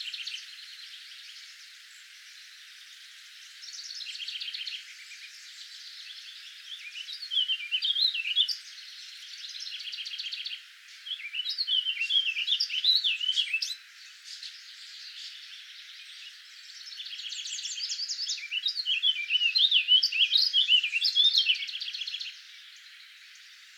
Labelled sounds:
Warbling Vireo (Vireo gilvus)
- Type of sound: song